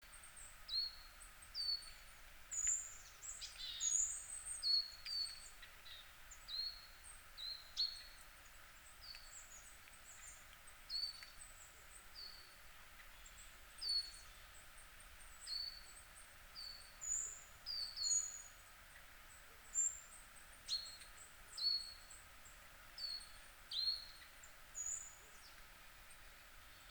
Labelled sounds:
Coal Tit (Periparus ater)
- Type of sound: call
- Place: Gmina Iłowo-Osada (near Iłowo-Osada), Działdowo County, Warmian-Masurian Voivodeship, Poland
- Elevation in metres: 160
- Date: 2013-11-20 10:30